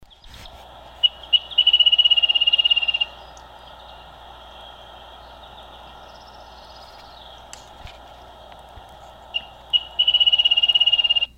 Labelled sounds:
Wrentit (Chamaea fasciata)
- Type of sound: song
- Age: adult
- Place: Tillamook, Tillamook County, Oregon, United States
- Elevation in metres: 10
- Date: 2020-06-01 10:30
- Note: No modification of recording. Habitat is a sand spit separating Pacific Ocean from Tillamook Bay. Vegetation is predominantly Scotch broom with some willow and shore pine. Day was sunny and warm with slight wind